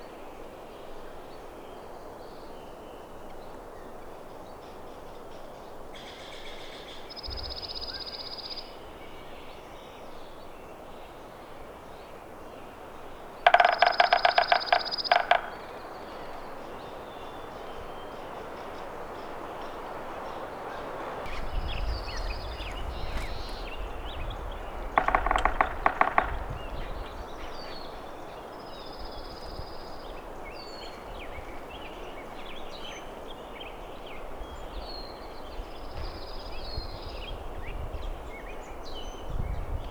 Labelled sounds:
Red-breasted Sapsucker (Sphyrapicus ruber)